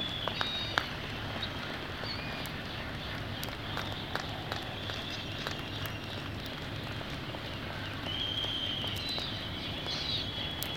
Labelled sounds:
Laysan Albatross (Phoebastria immutabilis)